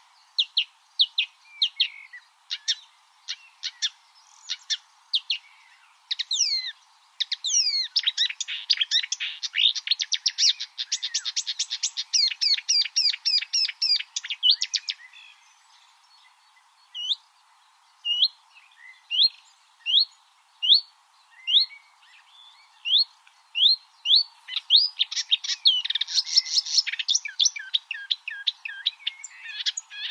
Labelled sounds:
Marsh Warbler (Acrocephalus palustris)
- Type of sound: song